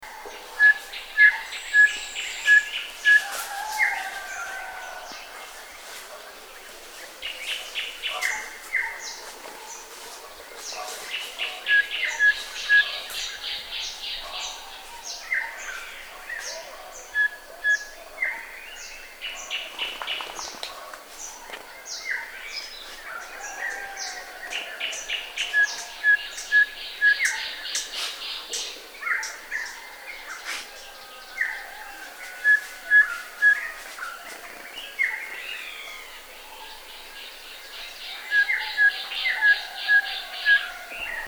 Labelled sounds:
Chinspot Batis (Batis molitor)
- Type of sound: song
- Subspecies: palliditergum
- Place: Malawi - Luwawa Forest Lodge area, Mzimba, Northern Region, Malawi
- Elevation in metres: 1600
- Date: 2015-11-28 07:14